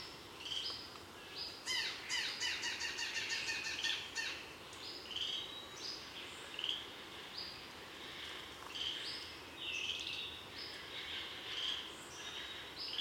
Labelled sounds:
Grey-hooded Flycatcher (Mionectes rufiventris)